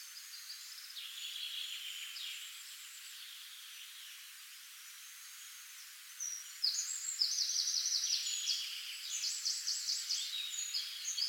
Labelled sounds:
Eurasian Wren (Troglodytes troglodytes)
- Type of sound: song